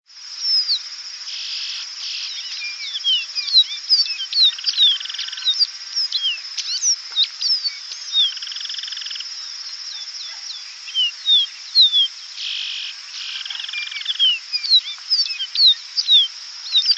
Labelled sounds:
Rufous-rumped Seedeater (Sporophila hypochroma)
- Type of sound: song
- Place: San Javier, Santa Fe, Argentina
- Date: 2004-11-30